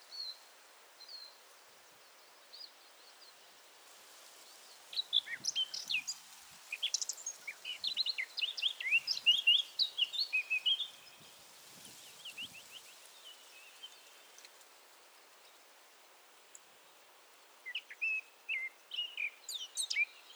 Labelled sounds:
Eurasian Blackcap (Sylvia atricapilla)
- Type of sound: song